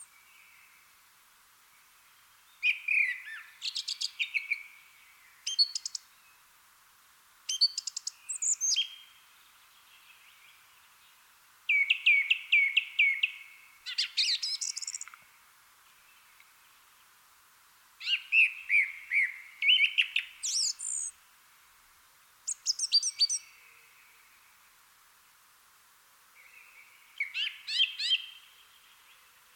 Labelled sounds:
Song Thrush (Turdus philomelos)
- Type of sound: song